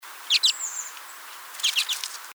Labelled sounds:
Arctic Redpoll (Acanthis hornemanni)
- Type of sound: call
- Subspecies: exilipes
- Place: Vistula River, Warsaw, Poland
- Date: 2009-11-29 9:30
- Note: male, feeding on seeds of Nettle, it is less vocal than common redpoll and good quality is hard to get but I hope will help for comparison and recognizing